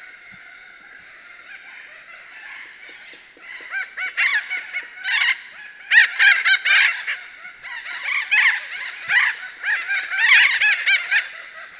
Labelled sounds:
Thick-billed Parrot (Rhynchopsitta pachyrhyncha)
- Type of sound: call